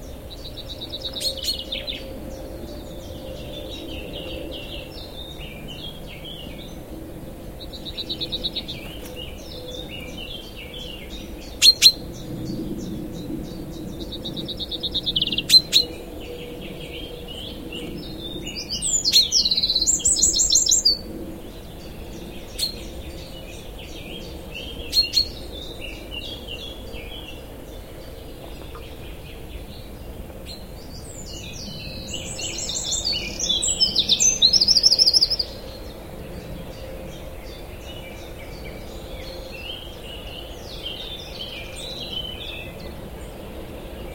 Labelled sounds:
Eurasian Wren (Troglodytes troglodytes)
- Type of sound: song